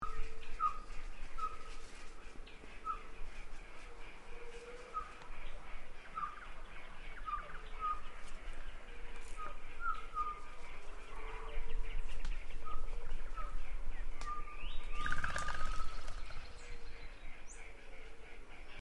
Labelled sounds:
Undulated Tinamou (Crypturellus undulatus)
- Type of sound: call
- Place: Pantanal Wildlife Center, MT, Brazil
- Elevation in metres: 110
- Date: 2011-09-03 06:19
- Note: "Evasion" calls - bird was simply scuttling through grass and brush after being flushed but tooting along the way. Habitat is tropical deciduous woodland